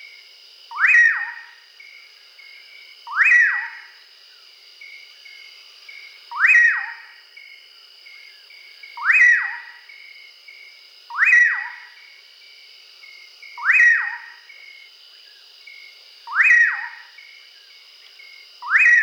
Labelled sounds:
Pauraque (Nyctidromus albicollis)
- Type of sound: song